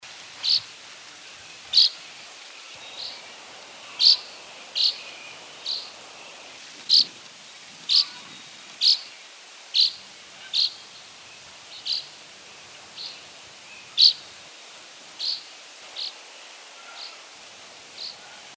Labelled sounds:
Chilean Swallow (Tachycineta leucopyga)
- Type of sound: flight call
- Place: Piedra Azul Alto, Puerto Montt, Llanquihue, Los Lagos, Chile
- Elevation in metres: 100
- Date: 2020-02-25 11:15
- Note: DCB 797-15